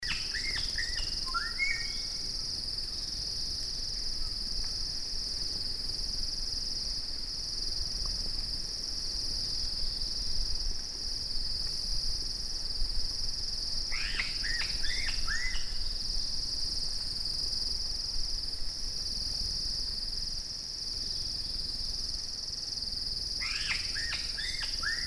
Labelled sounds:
Banggai Crow (Corvus unicolor)
- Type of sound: call
- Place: Kokolomboi, Peleng - site 2 above village, Indonesia
- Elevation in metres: 720
- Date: 2011-06-28 08:20